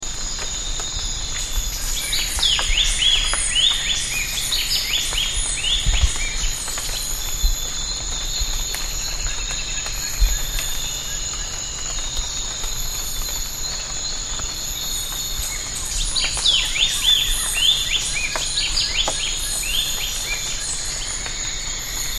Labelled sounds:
Grey-headed Tanager (Eucometis penicillata)
- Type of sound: song
- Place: Careiro, Amazonas, Brazil
- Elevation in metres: 20
- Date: 2010-06-05 10:00